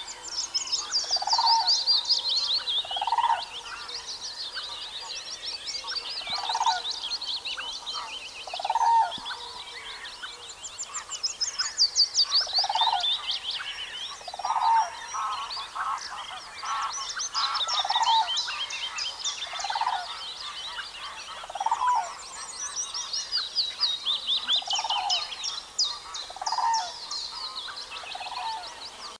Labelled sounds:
Common Crane (Grus grus)
- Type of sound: flight call